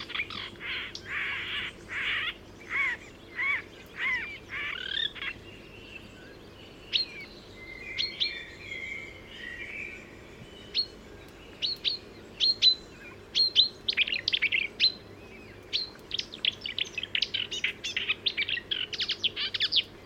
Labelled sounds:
Marsh Warbler (Acrocephalus palustris)
- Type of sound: song